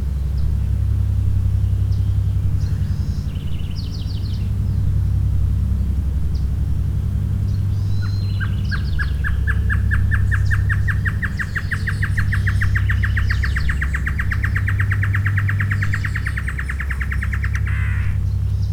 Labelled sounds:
Great Antshrike (Taraba major)
- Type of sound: song